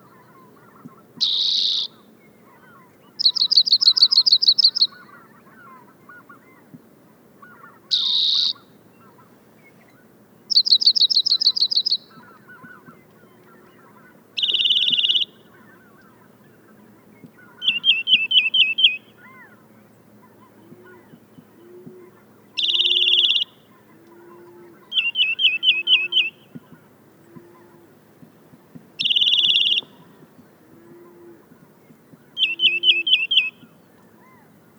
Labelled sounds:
Rock Wren (Salpinctes obsoletus)
- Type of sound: song